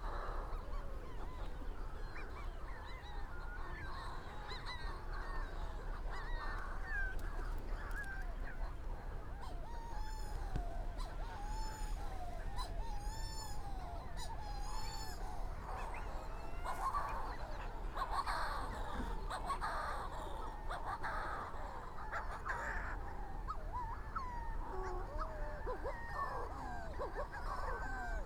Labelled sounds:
Manx Shearwater (Puffinus puffinus)
- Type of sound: call